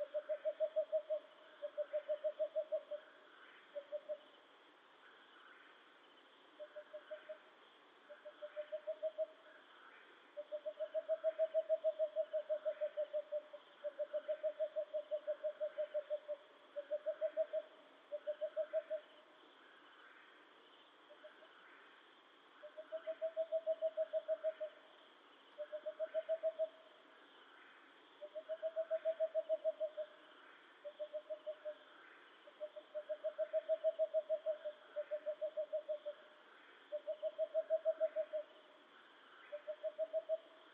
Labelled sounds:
Whiskered Screech Owl (Megascops trichopsis)
- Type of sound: song